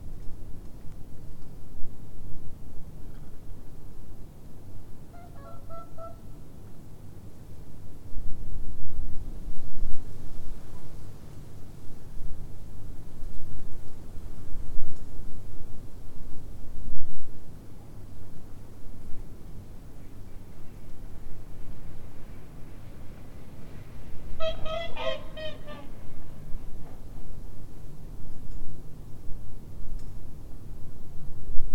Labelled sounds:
Whooper Swan (Cygnus cygnus)
- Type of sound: nocturnal flight call
- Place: Great Britain (near Skelmanthorpe), West Yorkshire, England, United Kingdom
- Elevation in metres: 160
- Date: 2021-03-24 00:49